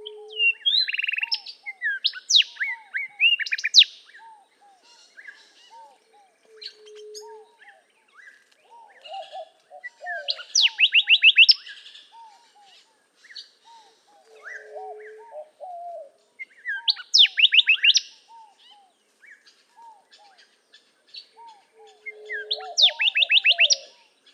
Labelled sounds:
Sinaloa Wren (Thryophilus sinaloa)
- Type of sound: song